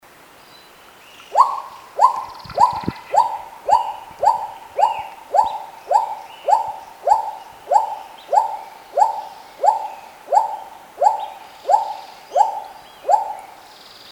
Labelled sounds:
Black-throated Huet-huet (Pteroptochos tarnii)
- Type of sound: alarm call
- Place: PN Nahuelbuta, Bio-bio Region VIII, Chile
- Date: 2008-11-04
- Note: Alarm calls given in response to playback of song